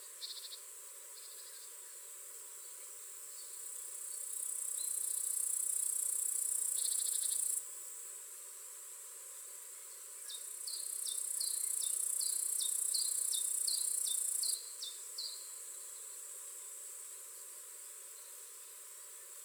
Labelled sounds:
Common Chiffchaff (Phylloscopus collybita)